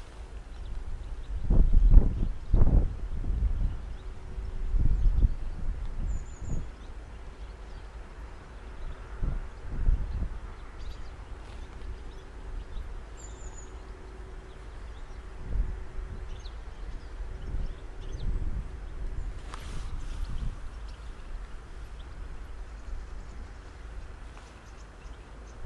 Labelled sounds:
European Goldfinch (Carduelis carduelis)